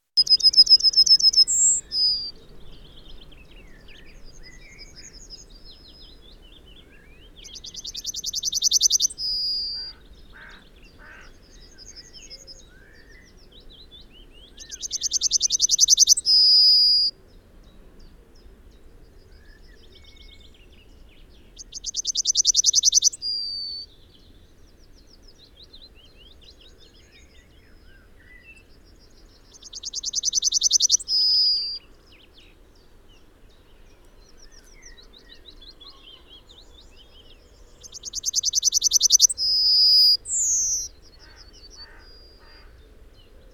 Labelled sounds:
Yellowhammer (Emberiza citrinella)
- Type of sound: song
- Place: Ryedale District (near West Lutton), North Yorkshire, England, United Kingdom
- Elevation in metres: 90
- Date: 2018-06-17 06:30